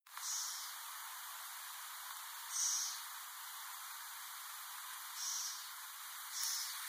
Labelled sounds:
Black-tailed Gnatcatcher (Polioptila melanura)
- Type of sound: call
- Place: Blythe, Riverside County, California, United States
- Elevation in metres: 90
- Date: 2020-03-31 07:30